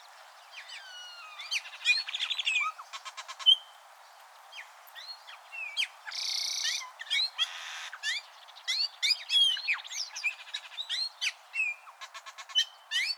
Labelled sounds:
Austral Blackbird (Curaeus curaeus)
- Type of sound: song